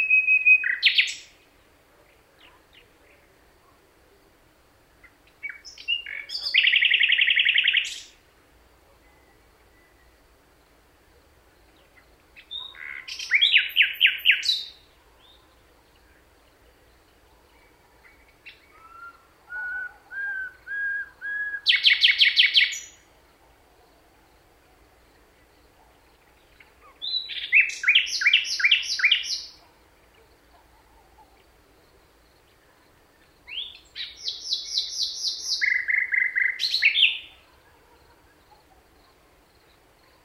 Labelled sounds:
Common Nightingale (Luscinia megarhynchos)
- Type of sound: song